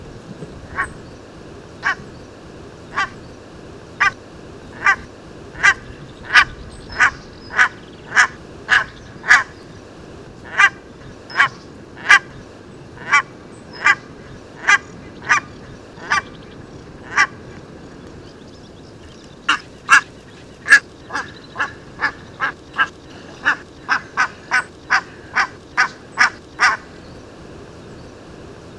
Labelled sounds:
Barnacle Goose (Branta leucopsis)
- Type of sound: call
- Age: adult
- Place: Benschop, Oudewater, Utrecht, Netherlands
- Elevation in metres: 0
- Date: 2021-05-23 9:40